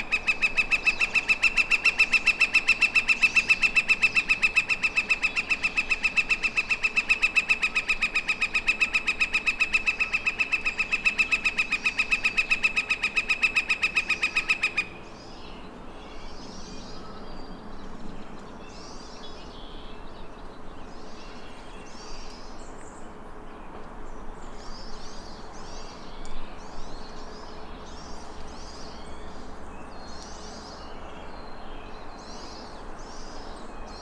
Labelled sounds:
Northern Flicker (Colaptes auratus)
- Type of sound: song